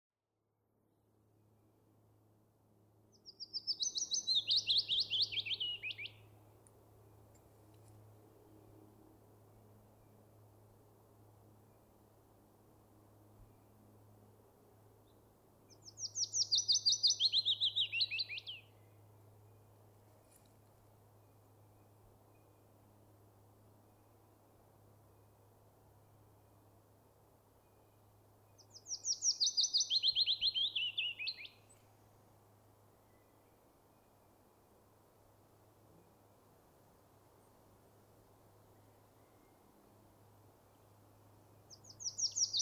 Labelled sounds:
Willow Warbler (Phylloscopus trochilus)
- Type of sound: song
- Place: Furnes, Hosbjor, county of Hedmark, Norway
- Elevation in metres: 420
- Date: 2013-05-25 14:00